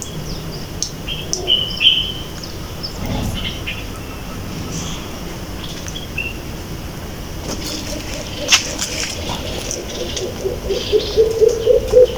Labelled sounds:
Speckled Pigeon (Columba guinea)